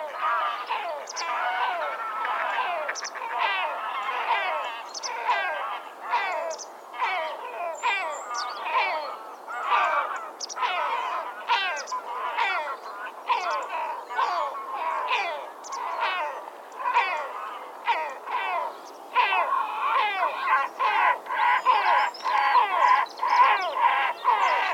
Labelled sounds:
Great Black-backed Gull (Larus marinus)
- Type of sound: call